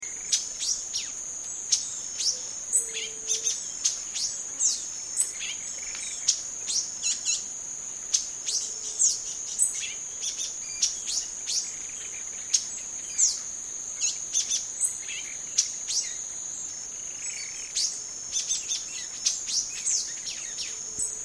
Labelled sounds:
Black-goggled Tanager (Trichothraupis melanops)
- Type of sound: song
- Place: Campo Mourao, Paraná, Brazil
- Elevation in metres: 640
- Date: 2012-01-12 15:30